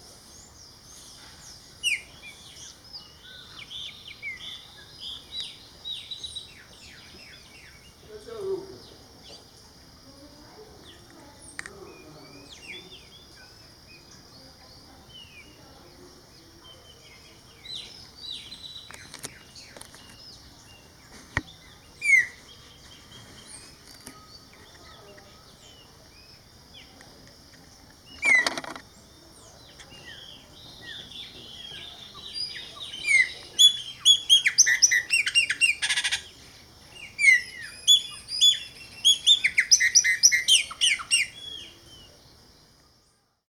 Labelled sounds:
Chopi Blackbird (Gnorimopsar chopi)
- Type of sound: song